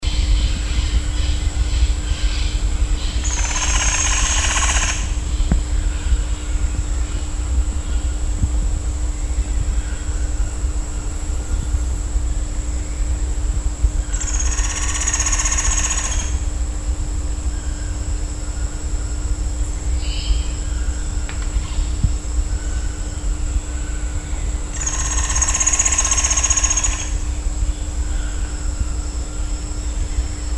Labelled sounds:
Guayaquil Woodpecker (Campephilus gayaquilensis)
- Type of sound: call
- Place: Pichincha: Río Guaycuyacu, Ecuador
- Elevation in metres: 550
- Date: 2019-09-25 16:36
- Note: I guess it is haematogaster, but I can find no really good match. Guayaquil and Lineated are both common there and I have not seen haematogaster there (but nearby). Perhaps just a Guayaquil?